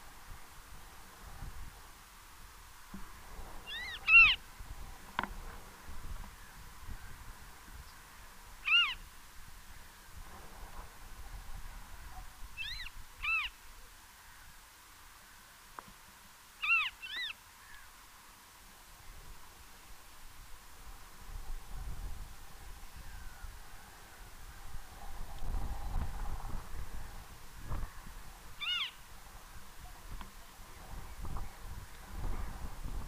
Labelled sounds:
Western Marsh Harrier (Circus aeruginosus)